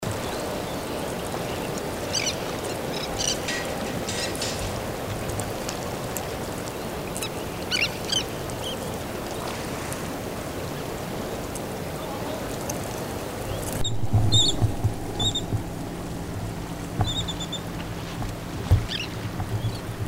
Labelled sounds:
Cabot's Tern (Thalasseus acuflavidus)
- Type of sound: call
- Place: Fort Gaines, Dauphin Island, Alabama, United States
- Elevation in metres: 0
- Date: 2010-10-16
- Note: First IDed as Royal Tern but ID was corrected